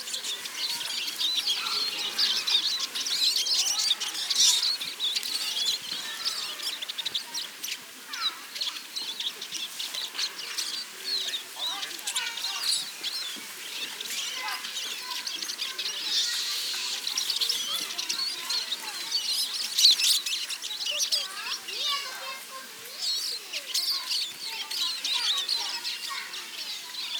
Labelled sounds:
Eurasian Siskin (Spinus spinus)